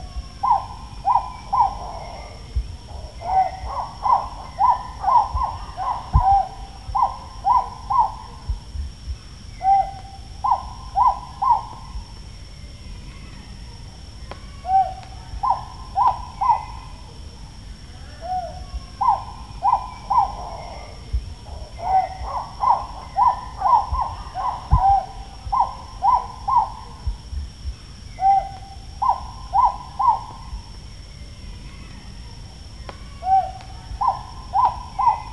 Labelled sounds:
Luzon Hawk-Owl (Ninox philippensis)